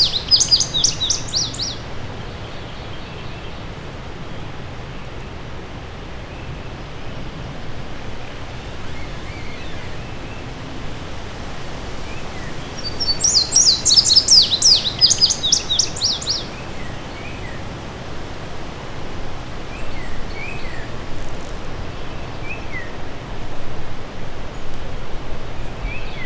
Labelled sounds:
Indigo Bunting (Passerina cyanea)
- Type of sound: song